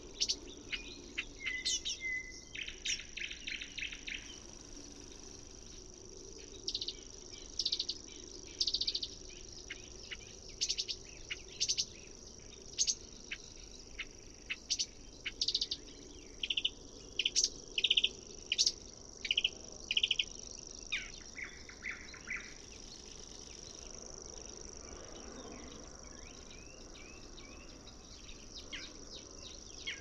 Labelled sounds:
Marsh Warbler (Acrocephalus palustris)